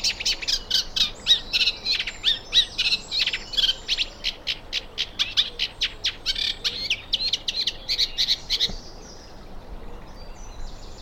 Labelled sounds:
Eurasian Reed Warbler (Acrocephalus scirpaceus)
- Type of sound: song